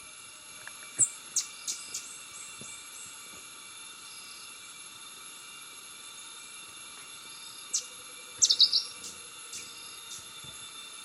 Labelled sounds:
Philippine Leaf Warbler (Phylloscopus olivaceus)
- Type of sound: call
- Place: PICOP, Bislig, Mindanao, Philippines
- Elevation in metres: 160
- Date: 2016-05-31 15:30